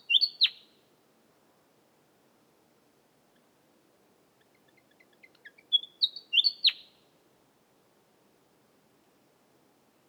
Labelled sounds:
Willie Wagtail (Rhipidura leucophrys)
- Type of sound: song